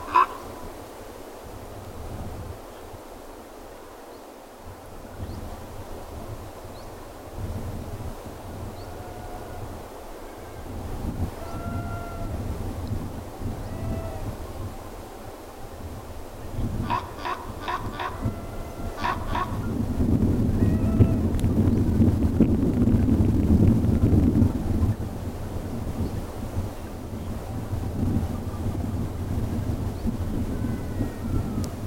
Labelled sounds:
Northern Raven (Corvus corax)
- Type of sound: call